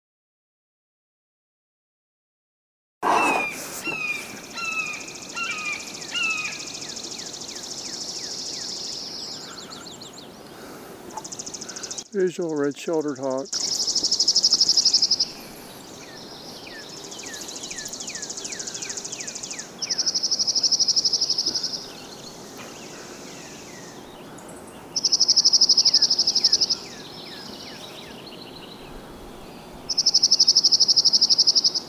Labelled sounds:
Red-shouldered Hawk (Buteo lineatus)
- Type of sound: call
- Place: Jamestown, Chautauqua County, New York, United States
- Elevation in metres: 460
- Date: 2020-06-14 05:30
- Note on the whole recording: Normalized to -3db. High Pass filter at 250hz. Background Species: Chipping Sparrow, American Crow, Northern Cardinal, Hpuse Wren